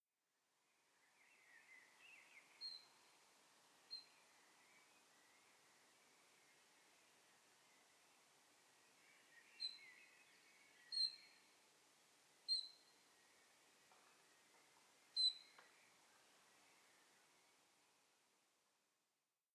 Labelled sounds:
Eurasian Coot (Fulica atra)
- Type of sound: flight call
- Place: Arnhem, Arnhem, Gelderland, Netherlands
- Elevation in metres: 10
- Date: 2017-05-20 04:22